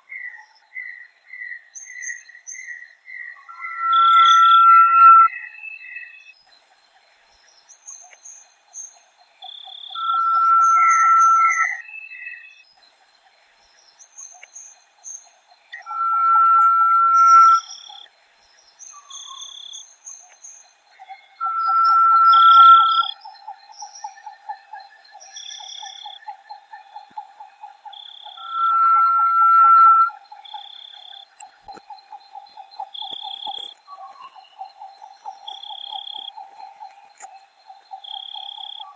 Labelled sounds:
Blue-banded Pitta (Erythropitta arquata)
- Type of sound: song